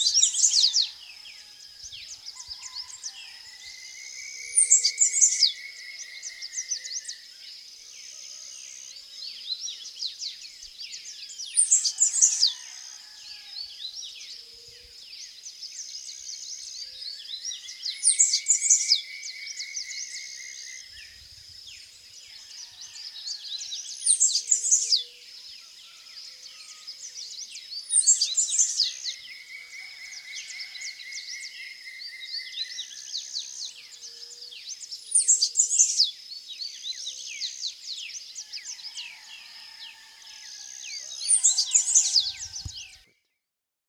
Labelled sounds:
Black-faced Grassquit (Melanospiza bicolor)
- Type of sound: song